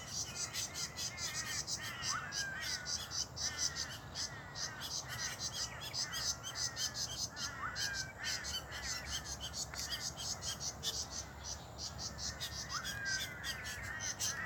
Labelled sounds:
White-browed Scrubwren (Sericornis frontalis)
- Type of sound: alarm call